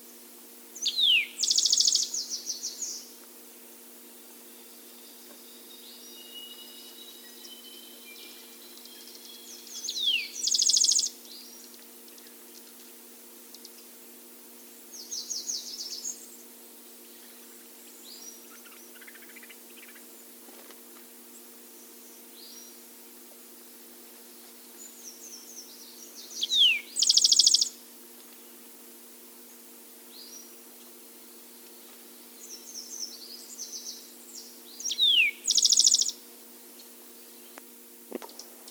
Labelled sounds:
Collared Towhee (Pipilo ocai)